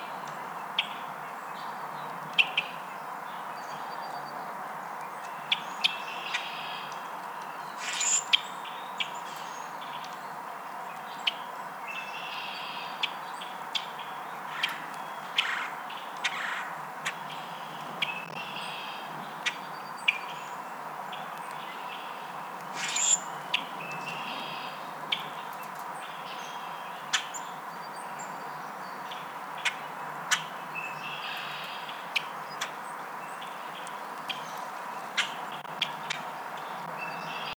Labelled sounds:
Common Grackle (Quiscalus quiscula)
- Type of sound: call